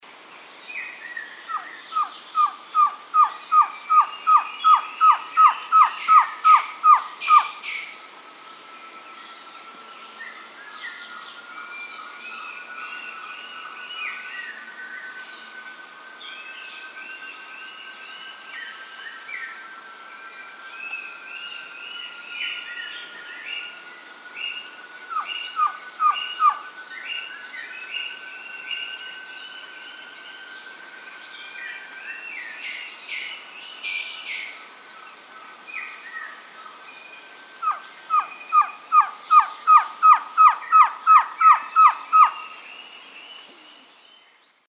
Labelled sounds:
Surucua Trogon (Trogon surrucura)
- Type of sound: song
- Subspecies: aurantius
- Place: Boa Nova, BA - wet forest, Brazil
- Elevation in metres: 825
- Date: 2001-11-07 09:55
- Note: Humid forest. Not seen. 90% certain of ID